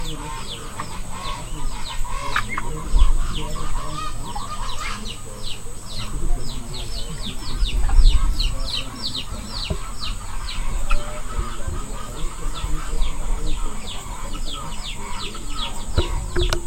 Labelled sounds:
Chestnut-winged Chachalaca (Ortalis garrula)
- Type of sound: song
- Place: San José de Uré, San José de Uré, Córdoba, Colombia
- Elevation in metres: 80
- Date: 2016-08-17 08:00
- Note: Probably same flock of the other recordings.Same habitat features